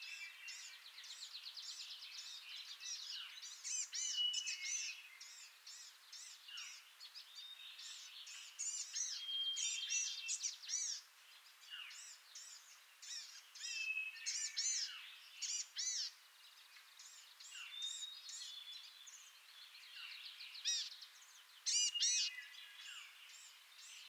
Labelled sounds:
Blue-grey Gnatcatcher (Polioptila caerulea)